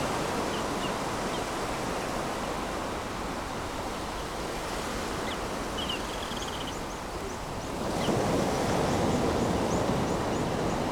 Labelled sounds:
Ruddy Turnstone (Arenaria interpres)
- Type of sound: call